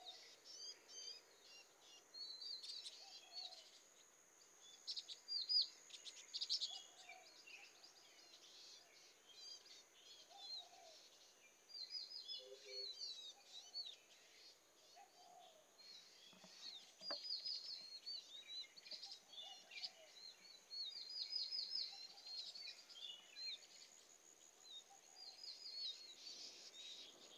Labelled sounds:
Vinous-throated Parrotbill (Sinosuthora webbiana)